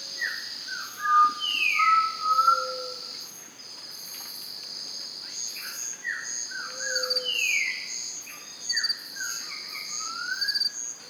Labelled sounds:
Undulated Tinamou (Crypturellus undulatus)
- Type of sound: song